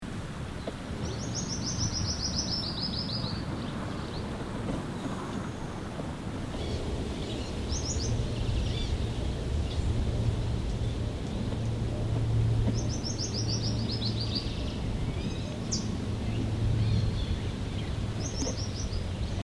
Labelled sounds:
Tropical Gnatcatcher (Polioptila plumbea)
- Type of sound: song
- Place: Panama Summit Gardens, Panama
- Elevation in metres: 100
- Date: 2007-01-01 13:00